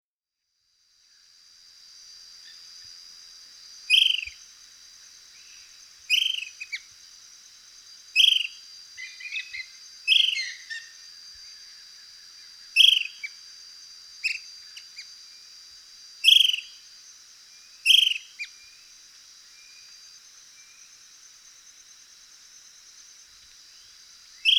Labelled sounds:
Short-crested Flycatcher (Myiarchus ferox)
- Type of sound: call
- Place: Allpahuayo - Mishana Reserve, Loreto, Peru
- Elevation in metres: 120
- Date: 2010-07-19 17:00